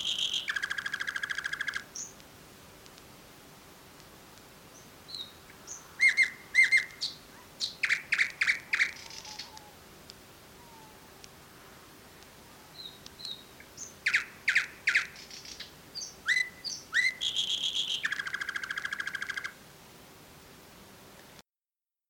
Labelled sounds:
Thrush Nightingale (Luscinia luscinia)
- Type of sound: song